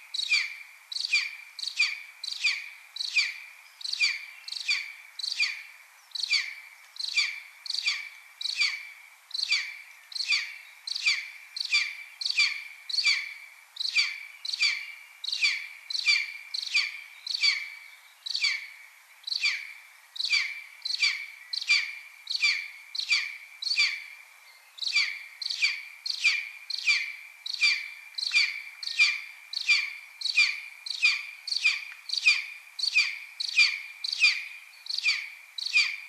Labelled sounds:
Lesser Spotted Eagle (Clanga pomarina)
- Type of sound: call